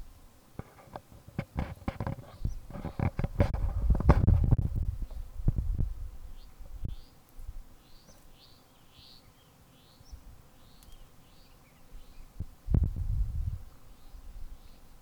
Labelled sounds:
Pale Batis (Batis soror)
- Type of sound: call